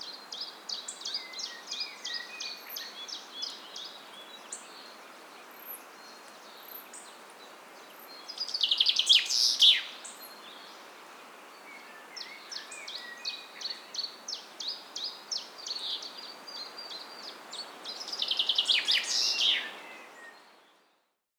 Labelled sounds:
Common Chaffinch (Fringilla coelebs)
- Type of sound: song